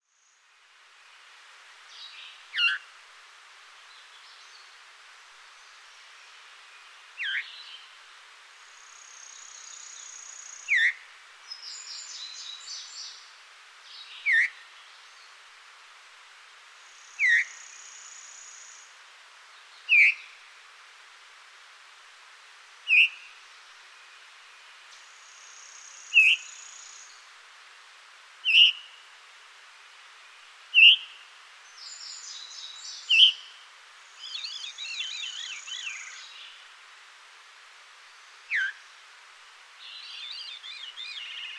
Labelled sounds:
Veery (Catharus fuscescens)
- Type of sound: call, song
- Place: Sewanee, Franklin County, Tennessee, United States
- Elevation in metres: 580
- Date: 2007-05-06 07:34
- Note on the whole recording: Spontaneous response to recordist; no playback. Scores for songs